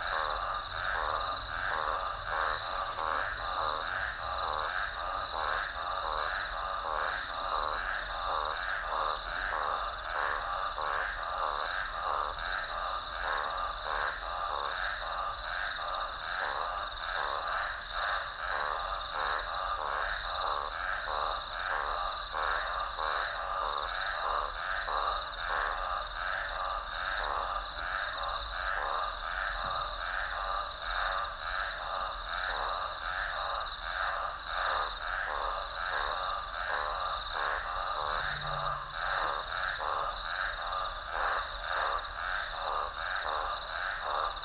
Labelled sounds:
Garman's Toad (Sclerophrys garmani)
- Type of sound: advertisement call